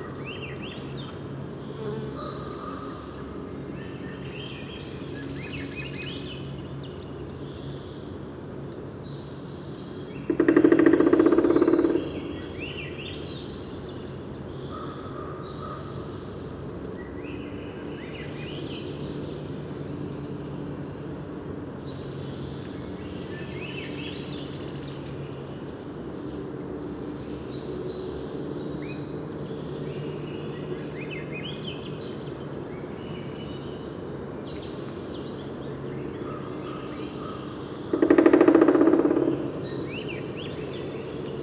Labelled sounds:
Pileated Woodpecker (Dryocopus pileatus)
- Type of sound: drumming